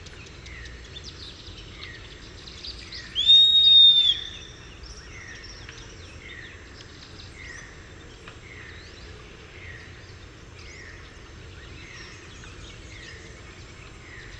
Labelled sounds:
Short-tailed Hawk (Buteo brachyurus)
- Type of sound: song